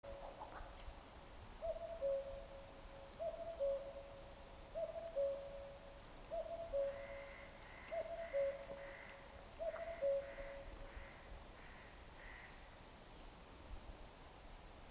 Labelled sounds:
Common Cuckoo (Cuculus canorus)
- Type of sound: song
- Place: Surgutsky District, Khanty-Mansiyskiy avtonomnyy okrug, Russian Federation
- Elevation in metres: 100
- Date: 2018-06-02 18:00